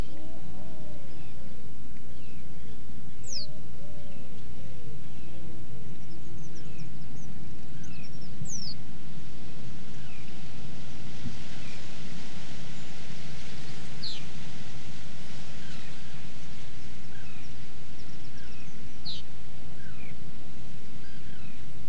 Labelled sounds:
Common Reed Bunting (Emberiza schoeniclus)
- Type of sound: flight call
- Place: Carne, Wexford, County Wexford, Ireland
- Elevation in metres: 0
- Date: 2022-07-18 07:00